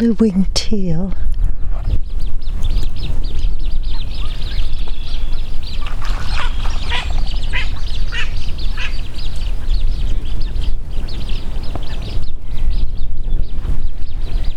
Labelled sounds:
Blue-winged Teal (Spatula discors)
- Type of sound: call